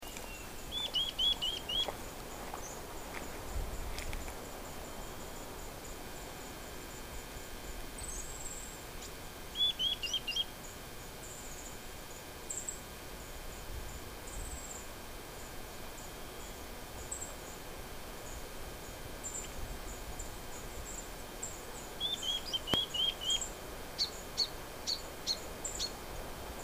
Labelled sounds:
White-browed Nuthatch (Sitta victoriae)
- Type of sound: call
- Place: Mount Victoria, Myanmar
- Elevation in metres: 2900
- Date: 2011-01-15 07:00